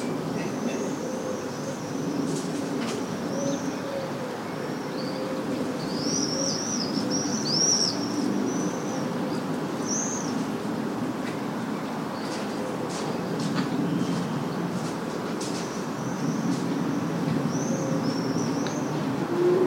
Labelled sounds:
Common Swift (Apus apus)
- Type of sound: call